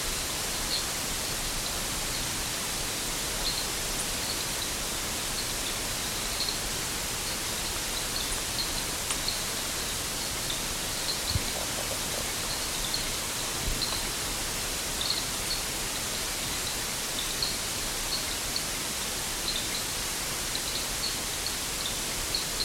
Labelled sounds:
Blue-and-black Tanager (Tangara vassorii)
- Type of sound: call